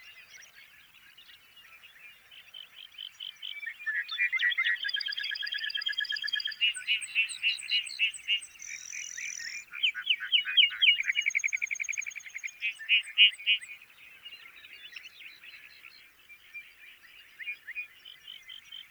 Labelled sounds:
Lark Bunting (Calamospiza melanocorys)
- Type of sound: song